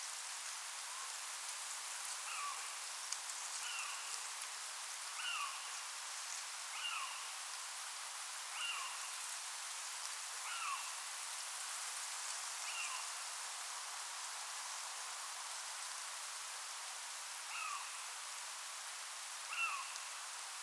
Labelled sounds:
Little Owl (Athene noctua)
- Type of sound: call
- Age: adult
- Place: Arrondissement Mechelen (near Bornem), Antwerpen, Vlaams Gewest, Belgium
- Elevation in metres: 10
- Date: 2023-04-16 23:30